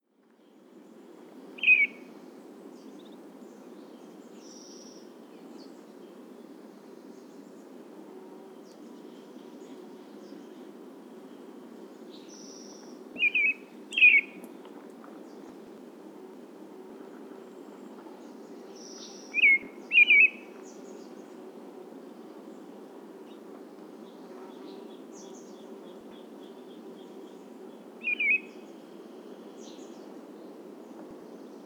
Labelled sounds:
American Robin (Turdus migratorius)
- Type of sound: song
- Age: adult
- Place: Coon Creek Trail, Montana de Oro State Park, California, United States
- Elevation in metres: 50
- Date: 2021-05-02 9:57
- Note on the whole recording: Bird singing at top of tall tree. (Sennheiser ME62 omni mic, 24 inch Roché parabola, Marantz PMD 661)